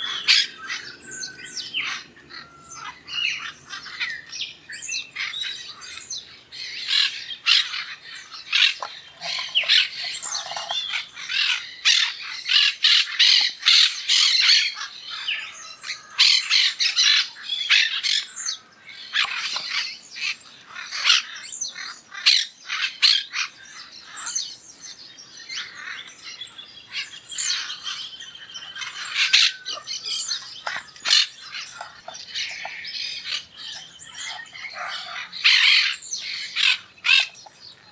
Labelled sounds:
Peach-fronted Parakeet (Eupsittula aurea)